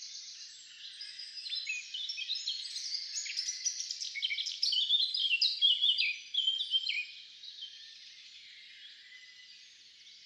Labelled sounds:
Eurasian Blackcap (Sylvia atricapilla)
- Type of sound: song